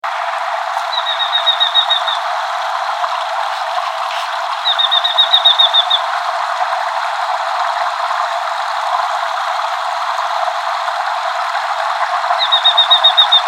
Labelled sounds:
Paramo Tapaculo (Scytalopus opacus)
- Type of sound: song
- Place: Termas de Papallacta, Napo, Ecuador
- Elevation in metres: 3500
- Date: 2014-07-11 08:30